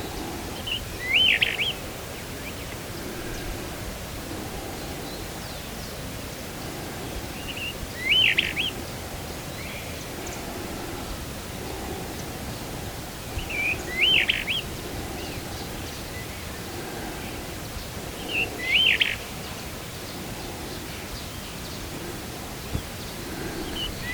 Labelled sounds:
Highland Elaenia (Elaenia obscura)
- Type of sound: dawn song